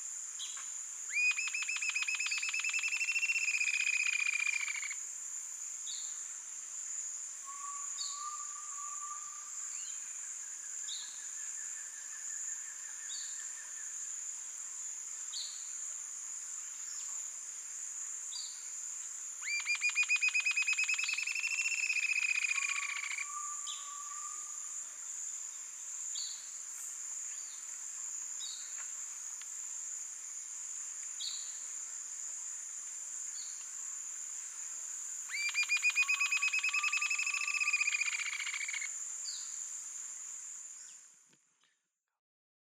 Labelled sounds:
Bluish-fronted Jacamar (Galbula cyanescens)
- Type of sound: song